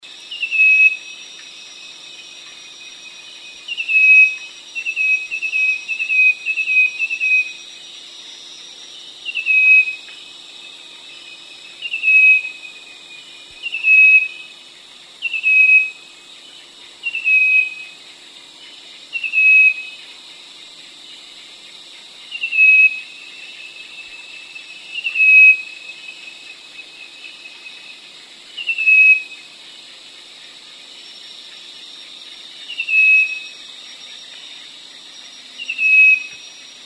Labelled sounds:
Striped Wren-Babbler (Kenopia striata)
- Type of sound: song
- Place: Borneo Rainforest Lodge, Danum Valley, Sabah, Borneo, Malaysia
- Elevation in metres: 150
- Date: 2008-06-20